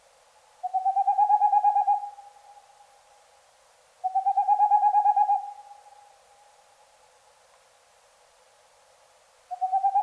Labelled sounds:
Boreal Owl (Aegolius funereus)
- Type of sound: song
- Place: Gmina Radków (near Kudowa-Zdrój), kłodzki, Województwo dolnośląskie, Poland
- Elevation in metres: 700
- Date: 2019-04-08 05:00